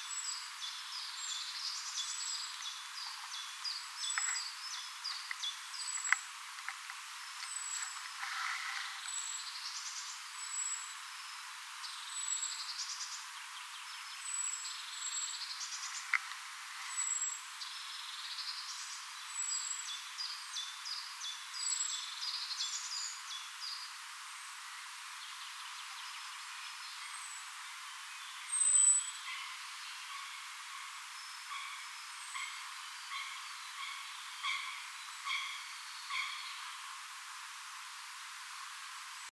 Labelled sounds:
Common Blackbird (Turdus merula)
- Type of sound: call